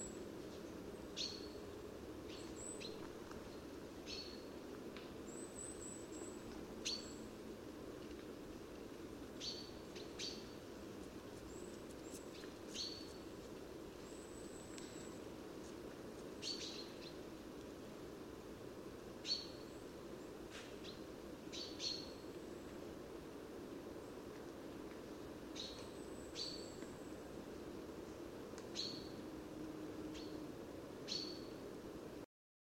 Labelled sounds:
Common Chaffinch (Fringilla coelebs)
- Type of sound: call